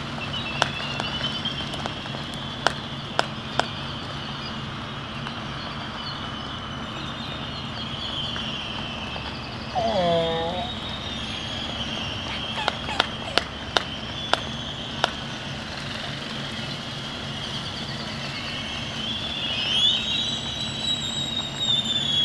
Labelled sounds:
Laysan Albatross (Phoebastria immutabilis)